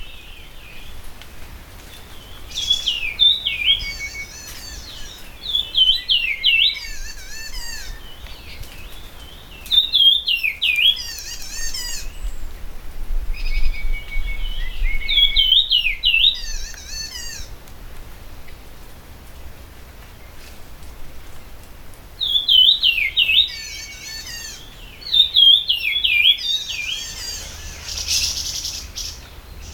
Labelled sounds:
Yunnan Fulvetta (Alcippe fratercula)
- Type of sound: song
- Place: Baihualing, Gaoligong Shan, Yunnan, China
- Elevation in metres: 1700
- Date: 2017-11-26 11:00